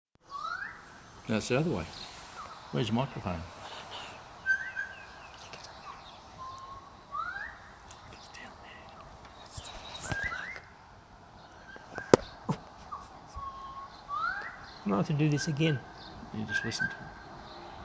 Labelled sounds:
Pied Currawong (Strepera graculina)
- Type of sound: song
- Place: Gerringong, New South Wales, Australia
- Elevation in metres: 50
- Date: 2015-11-15 08:00
- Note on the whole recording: This call was heard regularly by a work colleague from Gerringong for a couple of weeks or so from Nov to Dec 2015. He usually heard it in the morning & the evening. He said it was first calling about 90m NE from his unit in a treed area sloping down toward the beach. It was later heard calling from a tall pine tree to the south of his property. He recorded it on his mobile phone & later I re-recorded it to my phone (apologies for the human voices during re-recording) & I converted it from wav. to mp3 before uploading to Xeno-canto. Any help in ID'ing it would be greatly appreciated